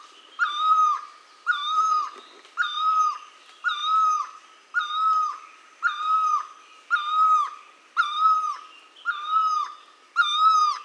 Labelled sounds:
Great Barbet (Psilopogon virens)
- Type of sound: song
- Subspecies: virens
- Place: Pak Sha O, Sai Kung District, New Territories, Hong Kong, China
- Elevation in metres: 70
- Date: 2020-03-30 17:30
- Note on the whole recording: Evergreen broadleaf secondary forest. Normalised, 12dB HP 500Hz. Male from the duetting pair in XC881676